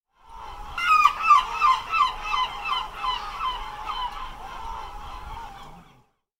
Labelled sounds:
Yellow-legged Gull (Larus michahellis)
- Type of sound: flight call
- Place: Costa del Sol (near Benahavís), Málaga, Andalucía, Spain
- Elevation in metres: 80
- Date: 2022-05-19 20:30